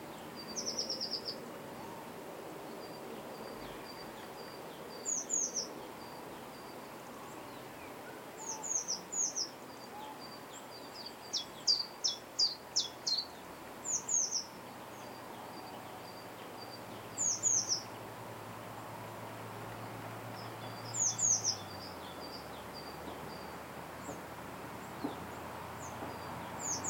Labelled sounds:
Eurasian Blue Tit (Cyanistes caeruleus)